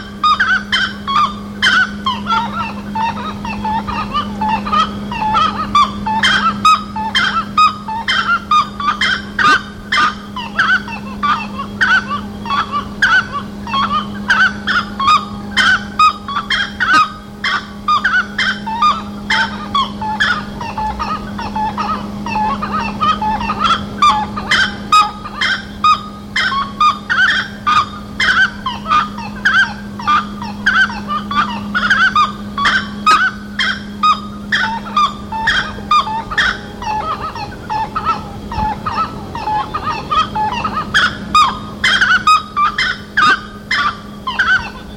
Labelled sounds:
Grey-cowled Wood Rail (Aramides cajaneus)